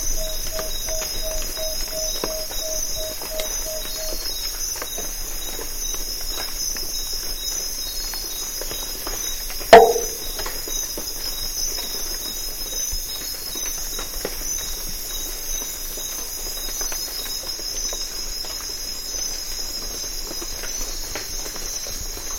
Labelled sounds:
Tawny-bellied Screech Owl (Megascops watsonii)
- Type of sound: song